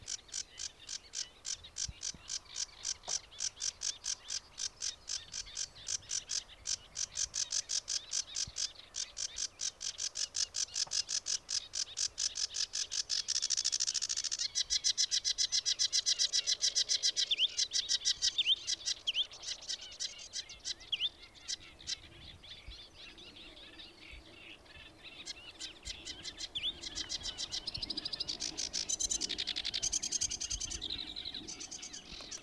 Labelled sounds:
Sedge Warbler (Acrocephalus schoenobaenus)
- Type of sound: song